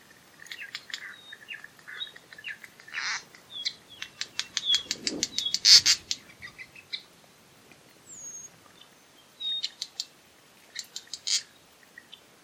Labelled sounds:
Wren-like Rushbird (Phleocryptes melanops)
- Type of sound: song
- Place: Mostardas, Rio Grande do Sul, Brazil
- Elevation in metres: 10
- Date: 2021-11-08 11:17